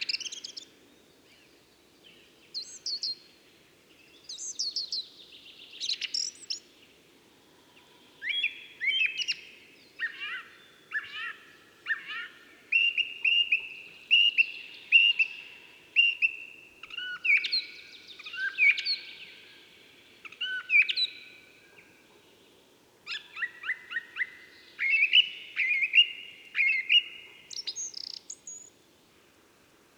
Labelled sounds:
Song Thrush (Turdus philomelos)
- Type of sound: song